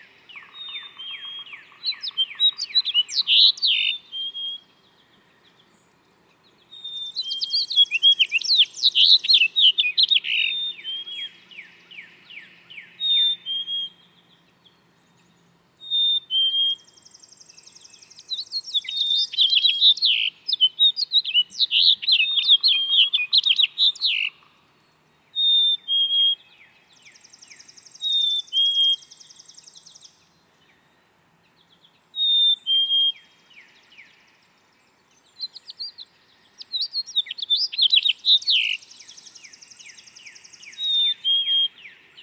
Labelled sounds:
House Finch (Haemorhous mexicanus)
- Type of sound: song